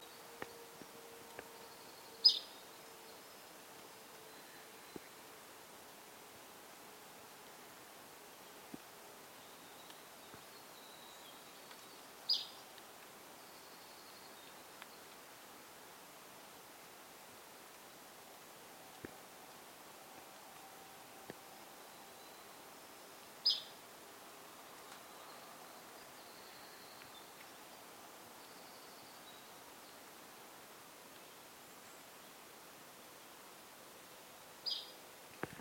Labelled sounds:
Yellow-bellied Flycatcher (Empidonax flaviventris)
- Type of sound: call
- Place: Nipissing, Unorganized, South Part, Nipissing District, Ontario, Canada
- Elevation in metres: 500
- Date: 2015-07-16 07:30